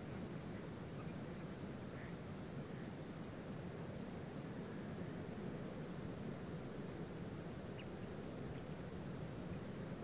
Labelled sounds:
Redwing (Turdus iliacus)
- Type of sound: nocturnal flight call